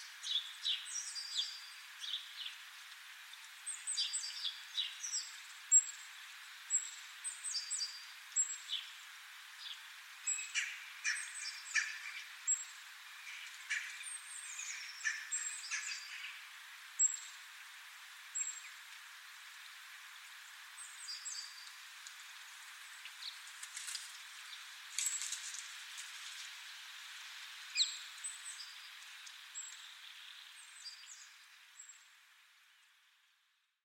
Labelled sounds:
House Sparrow (Passer domesticus)
- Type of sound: call